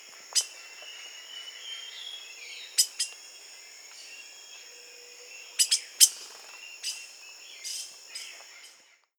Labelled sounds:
Blue-black Grosbeak (Cyanoloxia cyanoides)
- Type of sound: call
- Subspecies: cyanoides
- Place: Achiote Road, Colón, Panama
- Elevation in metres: 110
- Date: 2019-01-28 09:00